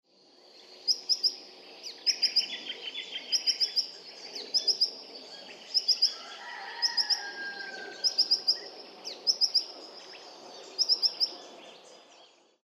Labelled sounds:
White-throated Honeyeater (Melithreptus albogularis)
- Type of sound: song
- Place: Mount Molloy, Queensland, Australia
- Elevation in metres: 400
- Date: 2015-08-18 06:00
- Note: Habitat: Bush